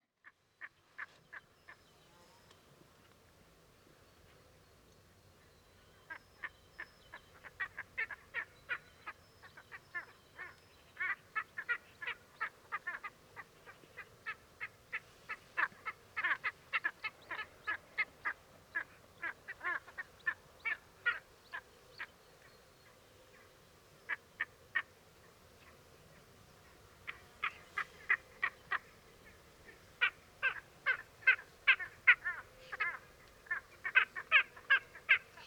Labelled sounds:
Spanish Imperial Eagle (Aquila adalberti)
- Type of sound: call, flight call
- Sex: female, male
- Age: adult
- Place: Vega de Toledo (near Menasalbas), Toledo, Castile-La Mancha, Spain
- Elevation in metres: 750
- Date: 2022-03-31 13:00
- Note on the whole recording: Couple flying ejecting another bird from its breeding territory. Habitat: mediterranean forest of Quercus ilex